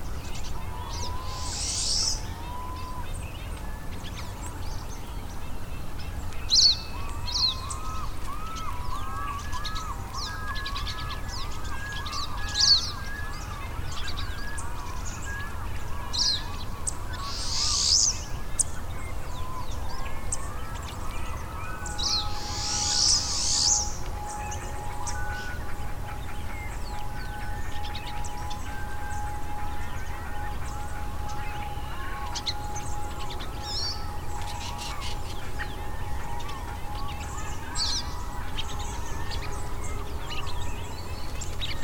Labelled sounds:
Pine Siskin (Spinus pinus)